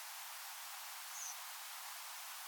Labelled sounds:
Redwing (Turdus iliacus)
- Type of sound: flight call
- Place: Hällögern; Västerbotten, Sweden
- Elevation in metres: 0
- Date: 2019-09-28 06:00